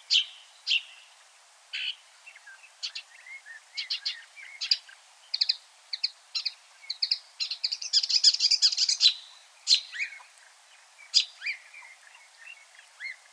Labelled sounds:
Marsh Warbler (Acrocephalus palustris)
- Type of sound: song